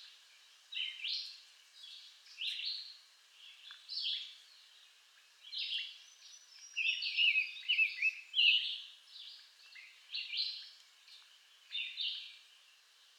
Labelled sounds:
Summer Tanager (Piranga rubra)
- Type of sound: song